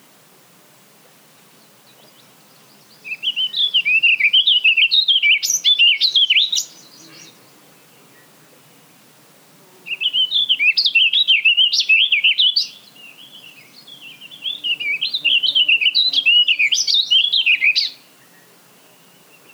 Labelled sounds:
Warbling Vireo (Vireo gilvus)
- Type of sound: song